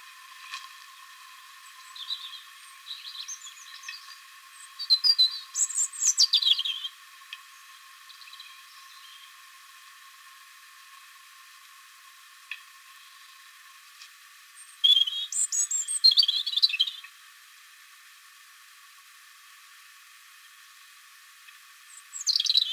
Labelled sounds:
European Robin (Erithacus rubecula)
- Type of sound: song